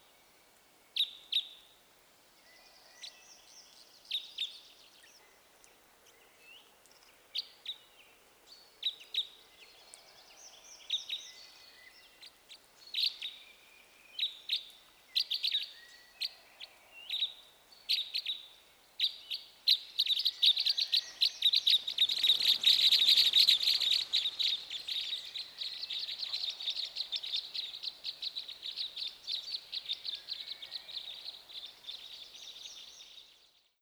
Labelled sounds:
Red Crossbill (Loxia curvirostra)
- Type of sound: flight call